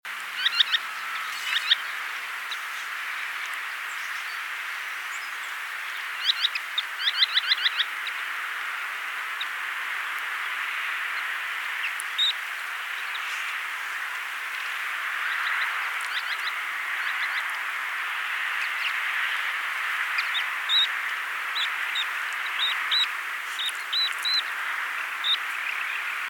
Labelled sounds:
Western Sandpiper (Calidris mauri)
- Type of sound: call
- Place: Safety Sound, Nome Census Area, Alaska, United States
- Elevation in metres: 0
- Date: 2015-05-31 16:23